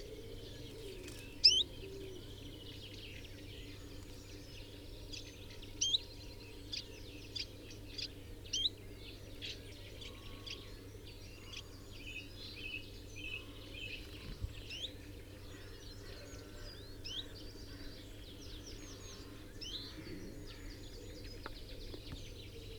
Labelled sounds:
Common Chiffchaff (Phylloscopus collybita)
- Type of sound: call